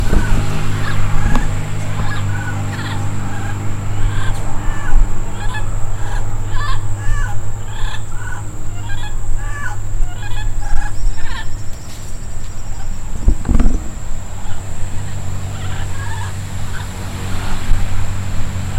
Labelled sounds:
Yellow-crowned Amazon (Amazona ochrocephala)
- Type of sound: call
- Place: Santuario de fauna y flora los Colorados, San Juán Nepomuceno, Bolívar, Colombia
- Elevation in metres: 260
- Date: 2017-08-05 17:00
- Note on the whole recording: Two individuals perched in a exposed branch at forest edge near the guard camp of SFF los Colorados. Recording distance was 10 meters